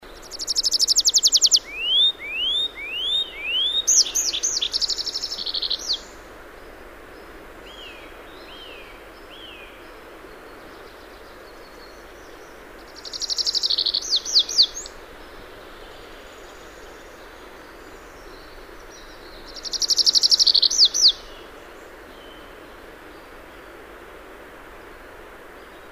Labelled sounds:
Tree Pipit (Anthus trivialis)
- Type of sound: song
- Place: Kalli, Estonia
- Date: 2010-05-02 8:30
- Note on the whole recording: song short and long type